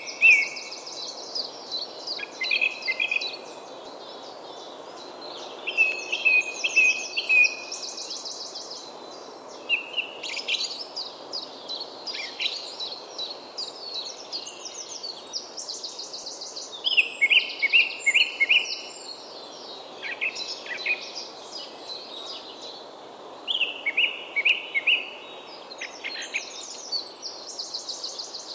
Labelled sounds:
Song Thrush (Turdus philomelos)
- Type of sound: song